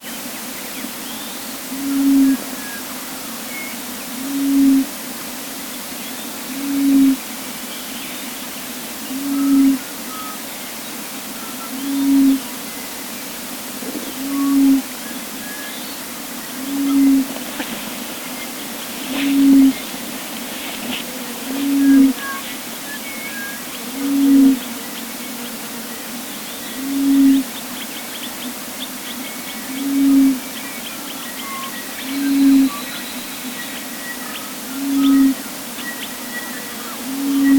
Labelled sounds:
Common Bronzewing (Phaps chalcoptera)
- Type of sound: call
- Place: Euabalong, Cobar Shire Council, New South Wales, Australia
- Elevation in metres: 180
- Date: 2016-09-16 07:30
- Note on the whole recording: Typical repeated call. Mulga woodland